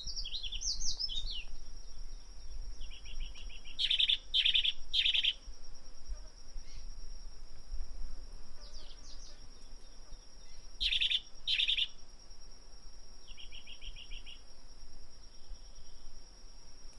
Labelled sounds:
Woodpecker Finch (Camarhynchus pallidus)
- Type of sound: song